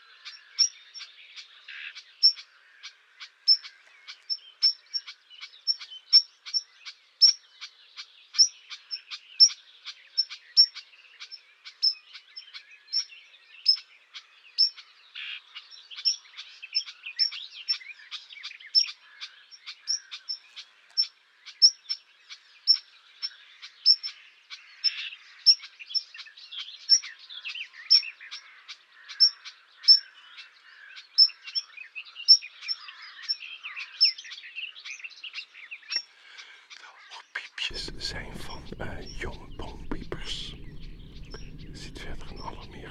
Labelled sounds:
Tree Pipit (Anthus trivialis)
- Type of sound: begging call